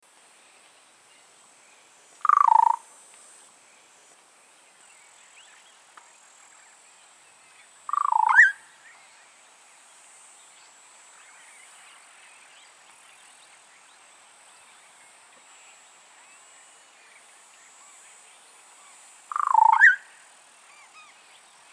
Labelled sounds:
Slate-colored Boubou (Laniarius funebris)
- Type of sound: call
- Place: Tarangire National Park, Tanzania
- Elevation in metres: 1200
- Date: 2017-10-29 15:09